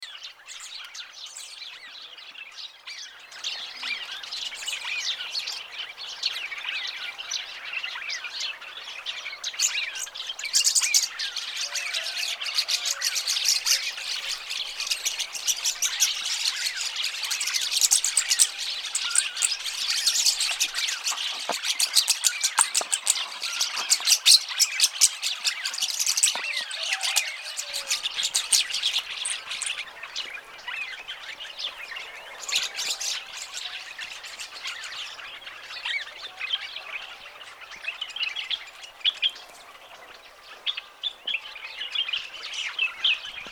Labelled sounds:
Rosy Starling (Pastor roseus)
- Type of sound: song
- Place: Kutch, Gujarat, India
- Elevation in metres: 10
- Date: 2016-01-25 08:31